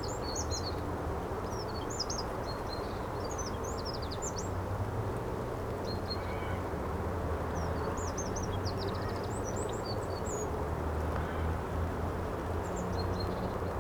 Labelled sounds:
Eurasian Wren (Troglodytes troglodytes)
- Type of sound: song